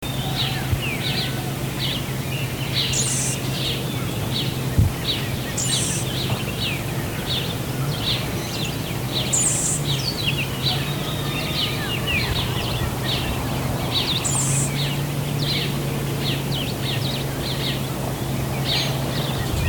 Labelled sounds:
Crimson-breasted Finch (Rhodospingus cruentus)
- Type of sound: song
- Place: Ayampe, Manabi, Ecuador
- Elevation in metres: 25
- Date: 2007-03-28 07:00